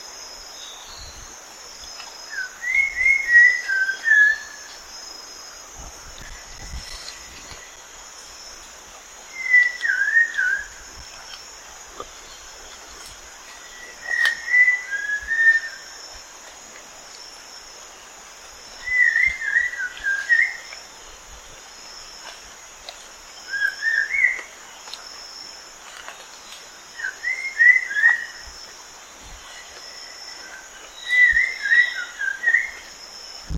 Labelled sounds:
Rufous-tailed Shama (Copsychus pyrropygus)
- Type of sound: song